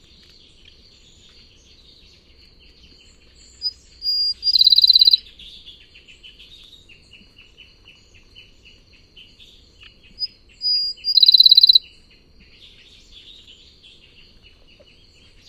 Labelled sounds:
Brown Emutail (Bradypterus brunneus)
- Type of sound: song
- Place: Vohiparara trail, Ranomafana NP, Fianarantsoa Prov., Madagascar
- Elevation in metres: 1100
- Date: 2017-12-01 08:00